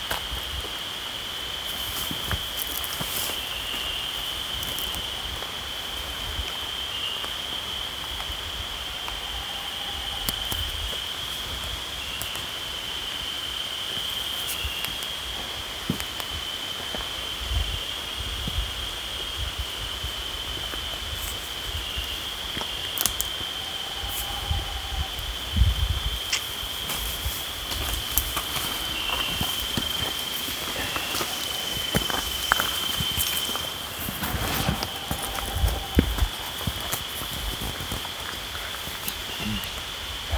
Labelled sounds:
Santa Marta Screech Owl (Megascops gilesi)
- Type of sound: song